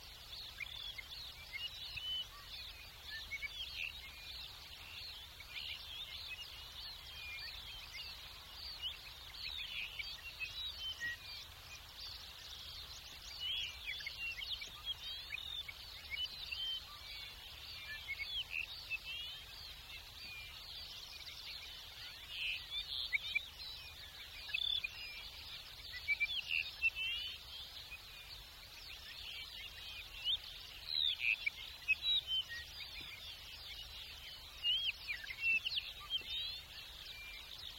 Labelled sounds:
Dupont's Lark (Chersophilus duponti)
- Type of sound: song